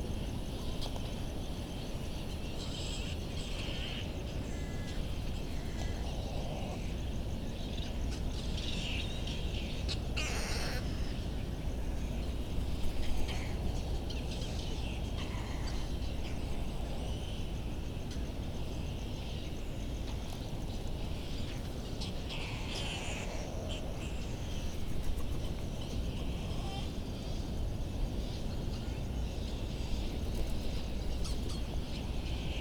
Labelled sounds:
Bonin Petrel (Pterodroma hypoleuca)